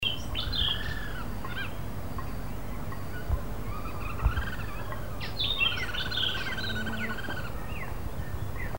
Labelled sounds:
Apical Flycatcher (Myiarchus apicalis)
- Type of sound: song
- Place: Barrio El Poblado (alrededores de San Gil), Vereda Buenos Aires, municipio San Gil, Santander, Colombia
- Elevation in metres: 1100
- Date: 2000-07-03 09:00